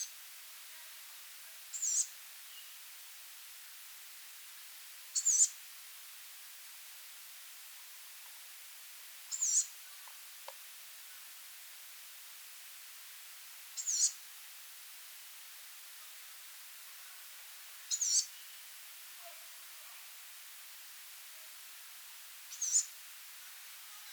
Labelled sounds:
Tawny Owl (Strix aluco)